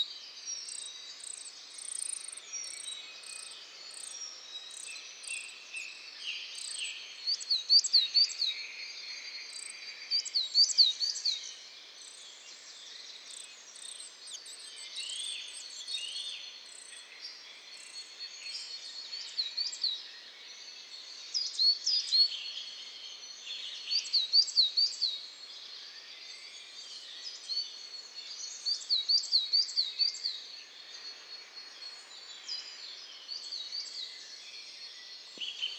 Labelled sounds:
Coal Tit (Periparus ater)